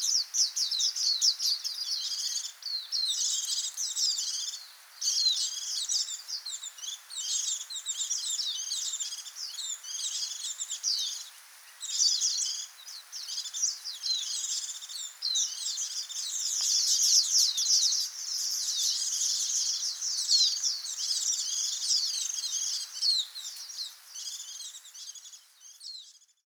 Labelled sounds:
Chestnut-flanked White-eye (Zosterops erythropleurus)